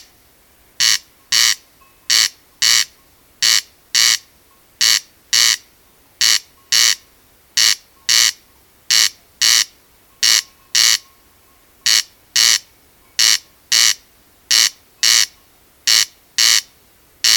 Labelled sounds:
Corn Crake (Crex crex)
- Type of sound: song